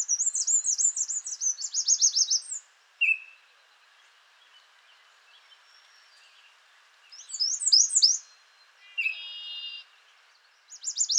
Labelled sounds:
American Redstart (Setophaga ruticilla)
- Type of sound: subsong